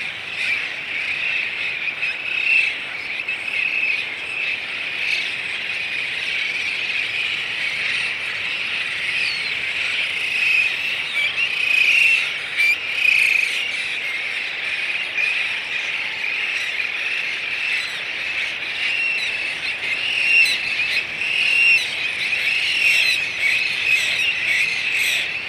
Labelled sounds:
Cassin's Auklet (Ptychoramphus aleuticus)
- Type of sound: song